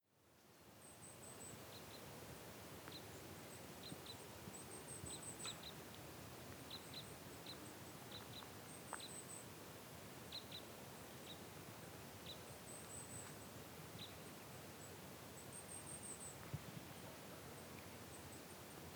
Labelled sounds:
Red Crossbill (Loxia curvirostra)
- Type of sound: call, flight call
- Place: Naturpark Stromberg-Heuchelberg, Baden-Württemberg, Germany
- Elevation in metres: 280
- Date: 2018-10-20 16:55
- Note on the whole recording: Type N8. A single Crossbill, first in flight, then perched on top of tall Fir at the edge of a Fir forest surrounded by deciduous and mixed forest. Then in flight again